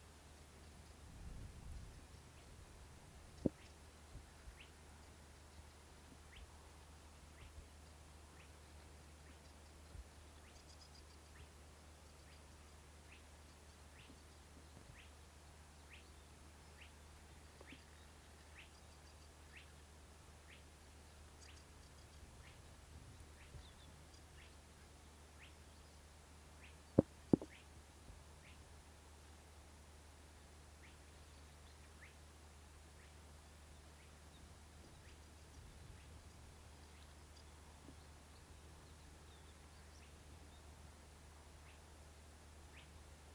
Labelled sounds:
Spotted Crake (Porzana porzana)
- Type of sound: song
- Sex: male
- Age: adult
- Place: Arrondissement d'Abbeville (near Noyelles-sur-Mer), Somme, Hauts-de-France, France
- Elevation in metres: 10
- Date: 2021-06-10 22:42